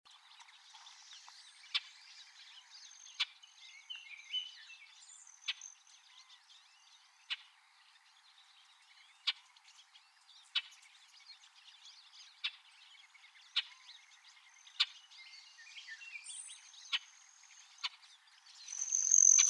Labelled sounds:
Scott's Oriole (Icterus parisorum)
- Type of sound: call
- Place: Portal, Arizona, United States
- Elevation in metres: 1400
- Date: 2013-04-24 07:08
- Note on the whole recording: song by unknown age, calls by ad male then sub-ad male; powerline feedback filtered